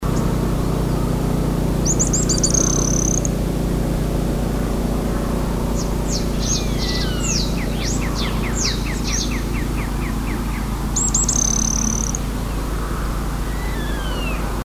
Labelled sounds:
Tufted Tit-Spinetail (Leptasthenura platensis)
- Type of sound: song
- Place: Tucumán: Quilmes road, Argentina
- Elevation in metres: 1777
- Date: 2019-11-05 07:35